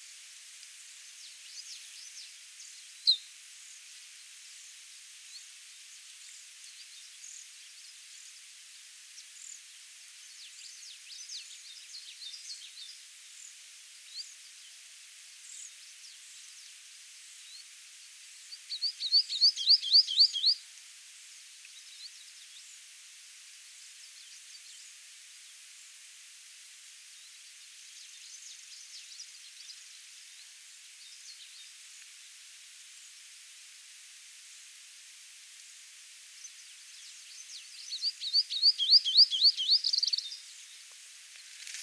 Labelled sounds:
Cinnamon-rumped Seedeater (Sporophila torqueola)
- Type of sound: song